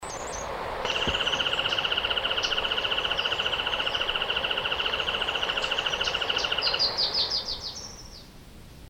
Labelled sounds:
Chusquea Tapaculo (Scytalopus parkeri)
- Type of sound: song
- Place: Azuay: upper Gualaceo-Limón road, Ecuador
- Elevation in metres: 3100
- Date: 1984-06-08
- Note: Tape ref. 1983-84 IIIB no. 193a